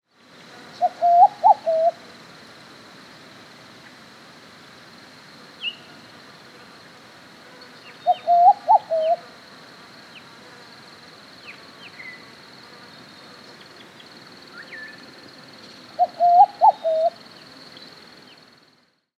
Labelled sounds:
Bar-shouldered Dove (Geopelia humeralis)
- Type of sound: song
- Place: Nombinnie Nature Reserve, New South Wales, Australia
- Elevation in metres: 160
- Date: 2021-10-07 18:30